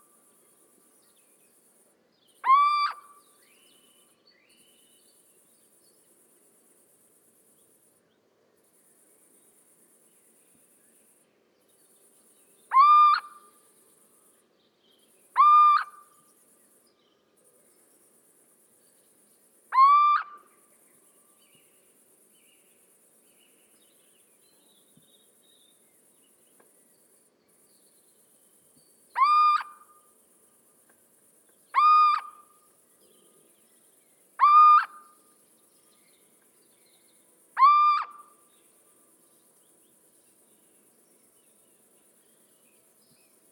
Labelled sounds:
Little Owl (Athene noctua)
- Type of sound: song